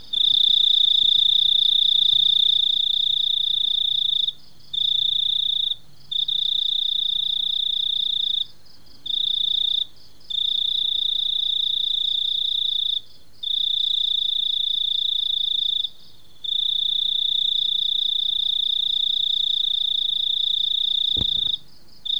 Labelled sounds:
Teleogryllus mitratus
- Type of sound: calling song
- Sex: male
- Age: adult
- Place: Chiang Rai, in town, Thailand
- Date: 1988-05-10
- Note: Filename: 0177_5te.wav; tape no.: TH2/88; filter: not filtered; unt.nah; nicht gef